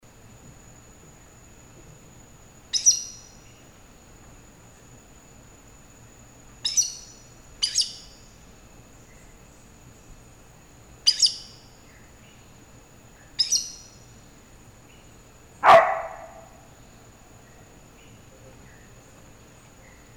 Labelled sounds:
Pale-mandibled Aracari (Pteroglossus erythropygius)
- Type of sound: call
- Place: Pichincha: Río Guaycuyacu, Ecuador
- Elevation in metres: 500
- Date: 2016-11-06 11:41
- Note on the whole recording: Orchard. Would have been a nice recording without that dog